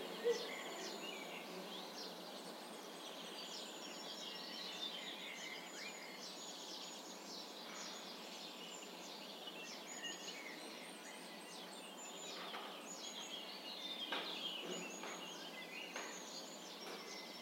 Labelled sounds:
Eurasian Collared Dove (Streptopelia decaocto)